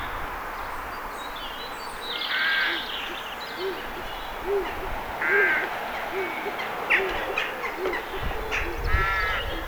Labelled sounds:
Stock Dove (Columba oenas)
- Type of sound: song
- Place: Great Britain (near Rearsby), Leicestershire, England, United Kingdom
- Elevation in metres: 70
- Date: 2020-03-25 14:25